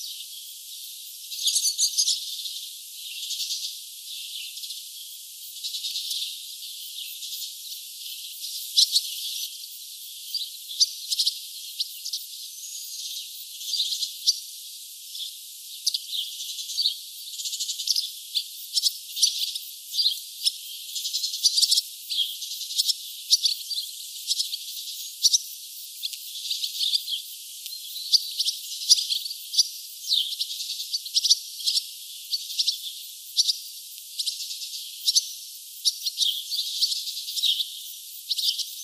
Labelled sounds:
Barn Swallow (Hirundo rustica)